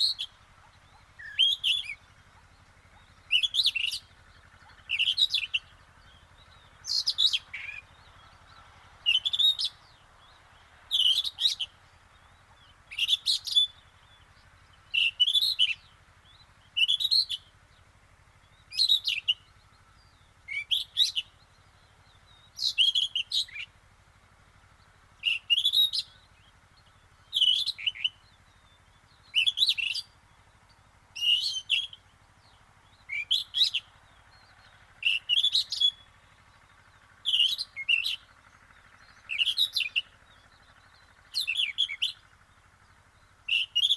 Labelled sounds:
Rufous-tailed Scrub Robin (Cercotrichas galactotes)
- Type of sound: song